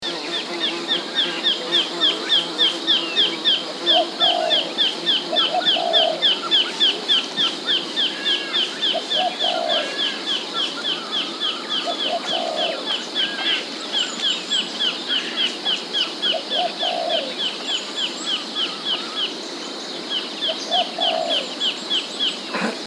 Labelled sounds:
Collared Kingfisher (Todiramphus chloris)
- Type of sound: song
- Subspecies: chloris
- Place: Sumba: forest patch in eastern Sumba, Indonesia
- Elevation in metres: 480
- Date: 2012-08-13 07:20